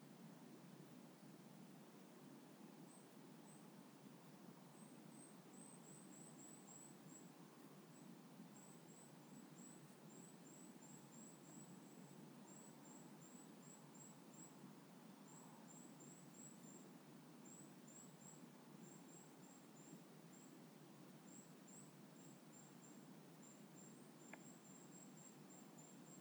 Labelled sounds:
Goldcrest (Regulus regulus)
- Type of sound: call
- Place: Bobingen / Schwettinger -in Bayern, Germany
- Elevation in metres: 516
- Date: 2020-11-01